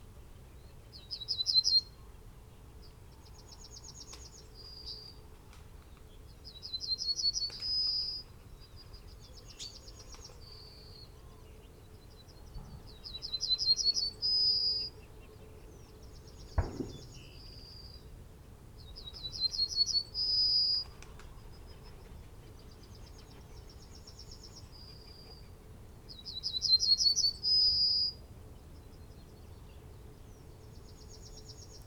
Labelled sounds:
Yellowhammer (Emberiza citrinella)
- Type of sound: song